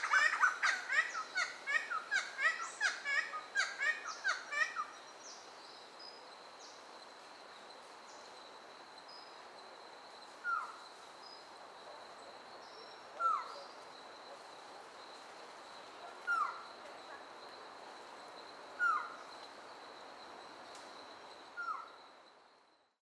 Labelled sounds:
Hornbill Friarbird (Philemon yorki)